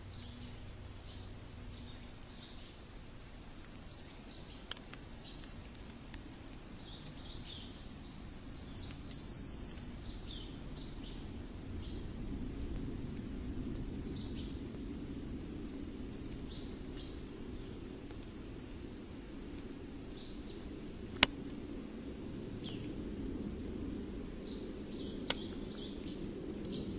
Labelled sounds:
Hammond's Flycatcher (Empidonax hammondii)
- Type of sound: call